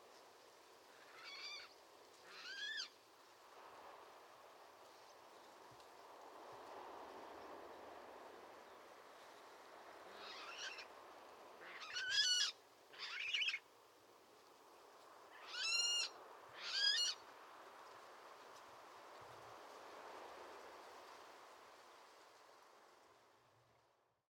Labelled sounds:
Water Rail (Rallus aquaticus)
- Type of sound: call